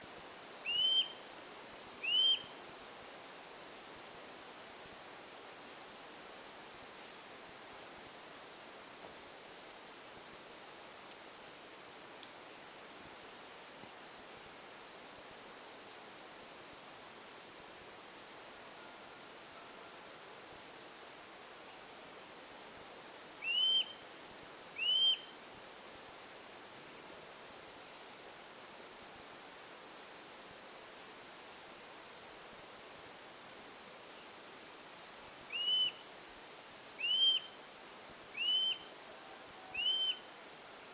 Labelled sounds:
Plain-breasted Hawk (Accipiter ventralis)
- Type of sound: call
- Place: Loja, Ecuador
- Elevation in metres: 2300
- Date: 2012-09-25 14:20
- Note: Two birds present, but both appeared to be adults